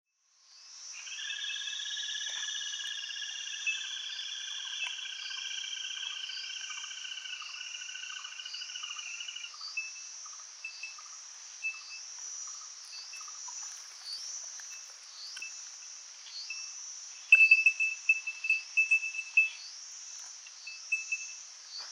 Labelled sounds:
Black-tailed Crake (Zapornia bicolor)
- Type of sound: song
- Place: Tham Soi, Xiangkhouang, Laos
- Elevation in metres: 1300
- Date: 2023-02-11 14:00
- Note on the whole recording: Singing at start and at 2:26